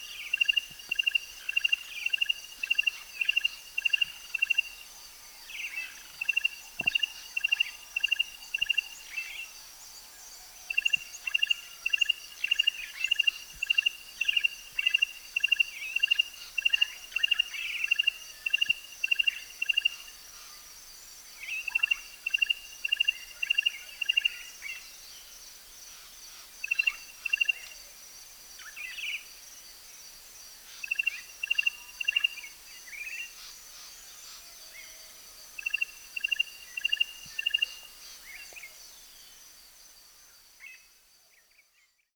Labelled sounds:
Stierling's Wren-Warbler (Calamonastes stierlingi)
- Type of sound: song